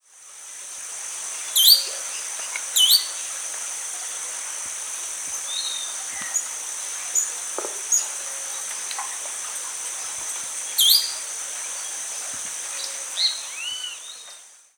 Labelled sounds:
Pink-throated Becard (Pachyramphus minor)
- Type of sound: call
- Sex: female
- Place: Roura, Beauséjour, French Guiana
- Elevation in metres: 110
- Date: 2019-12-20 07:30